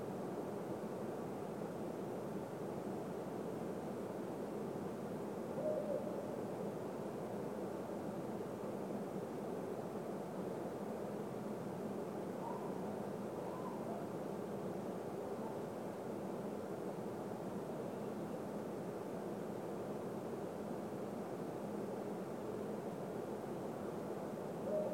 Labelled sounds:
Himalayan Owl (Strix nivicolum)
- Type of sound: song